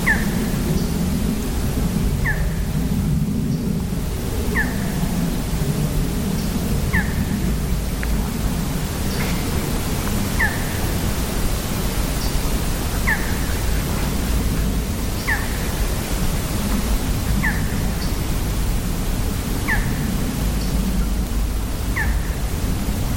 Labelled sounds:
Barred Forest Falcon (Micrastur ruficollis)
- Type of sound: song